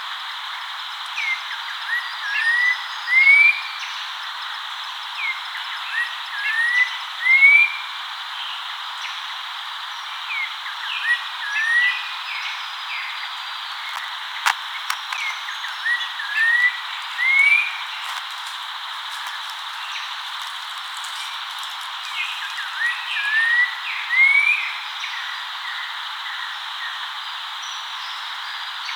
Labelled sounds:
Tanzanian Illadopsis (Illadopsis distans)